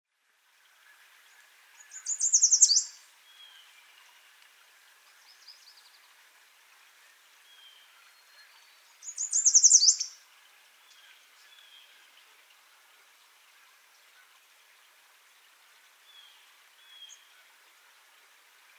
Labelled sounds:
American Yellow Warbler (Setophaga aestiva)
- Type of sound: call, song
- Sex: male
- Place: Réserve nationale de faune du cap Tourmente, La Côte-de-Beaupré, Québec, Canada
- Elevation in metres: 0
- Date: 2015-05-17 09:23
- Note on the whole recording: Habitat: shrubland, mature deciduous forest